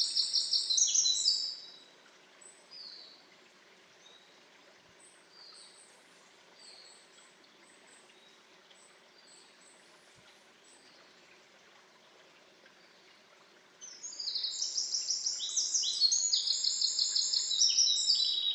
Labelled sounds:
Eurasian Wren (Troglodytes troglodytes)
- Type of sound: song